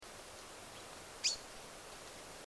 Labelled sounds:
Common Chaffinch (Fringilla coelebs)
- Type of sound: call
- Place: 1e Kroon's Polder, Vlieland, Netherlands
- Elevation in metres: 2
- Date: 2009-09-20